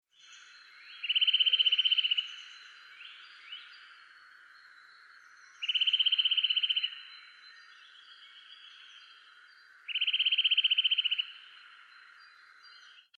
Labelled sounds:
Eurasian Nuthatch (Sitta europaea)
- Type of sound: song
- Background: (Achtergrond: andere roep van een tweede Boomklever)
- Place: Waharday, Luxembourg, Belgium
- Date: 2007-03-17 13:30